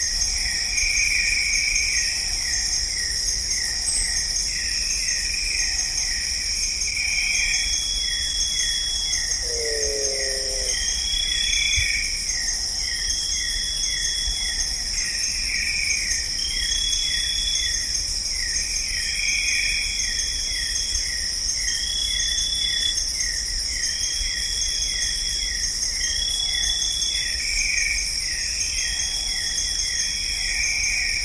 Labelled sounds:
Bonaparte's Nightjar (Caprimulgus concretus)
- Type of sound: song